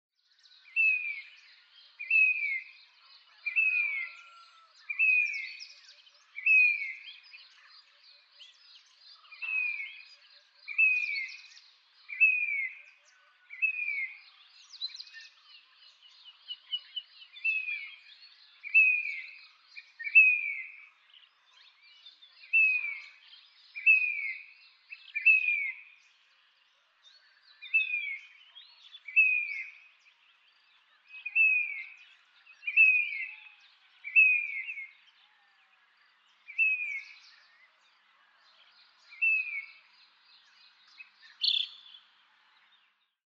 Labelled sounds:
Grey-bellied Cuckoo (Cacomantis passerinus)
- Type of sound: song
- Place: Mysore-Ooty Rooad, The Nilgiris County, Tamil Nadu, India
- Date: 2017-04-19 7:30